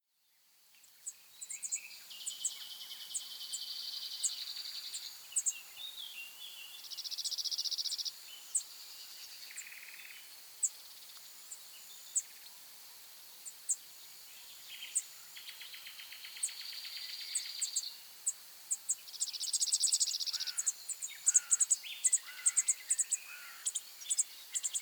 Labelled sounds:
Cirl Bunting (Emberiza cirlus)
- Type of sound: begging call
- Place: Tavolaccio, TE, Italy
- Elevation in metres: 170
- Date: 2017-06-08 19:00